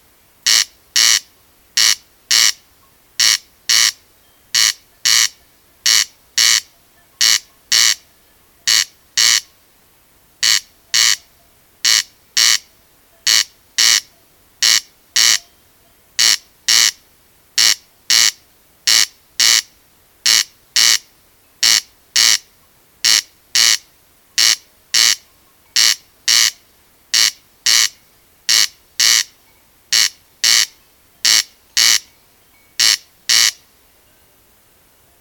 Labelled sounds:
Corn Crake (Crex crex)
- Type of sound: song